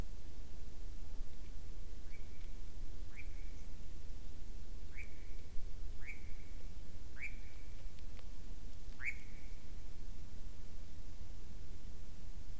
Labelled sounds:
European Nightjar (Caprimulgus europaeus)
- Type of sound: flight call
- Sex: male
- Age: adult
- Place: Bishops Wood, near Chipnall, Shropshire/Staffordshire, England, United Kingdom
- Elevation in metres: 140
- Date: 2020-06-08 23:00